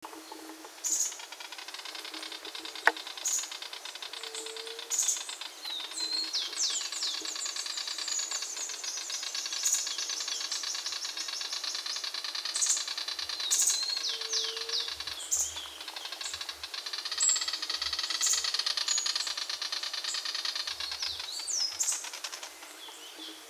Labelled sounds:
Buff-browed Foliage-gleaner (Syndactyla rufosuperciliata)
- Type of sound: rattle
- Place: Caconde, São Paulo, Brazil
- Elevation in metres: 900
- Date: 2020-08-26 06:30
- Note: FCF 02877